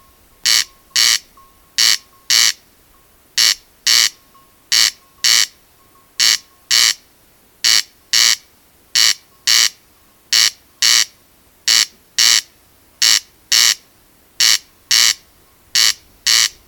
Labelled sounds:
Corn Crake (Crex crex)
- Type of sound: song